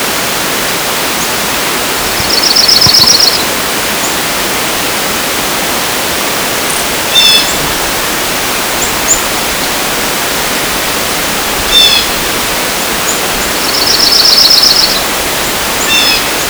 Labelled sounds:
Myrtle Warbler (Setophaga coronata)
- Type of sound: call, song
- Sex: male
- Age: adult
- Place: Chalet, Vendée, Amherst, Les Laurentides, Quebec, Canada
- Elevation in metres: 280
- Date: 2022-05-20 19:24
- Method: in the hand
- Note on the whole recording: Fichier wave normaliser -3db Habitat favorable à la nidification, milieu ouvert entouré d'une forêt mixe en bordure d'un Lac